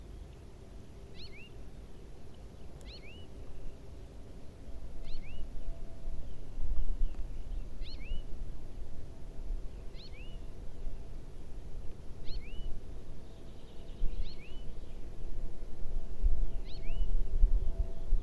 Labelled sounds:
European Greenfinch (Chloris chloris)
- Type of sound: call
- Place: Uelzen (bei Eimke), Niedersachsen, Germany
- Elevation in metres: 90
- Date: 2021-04-21 09:20
- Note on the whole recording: Calls near the nest in a juniper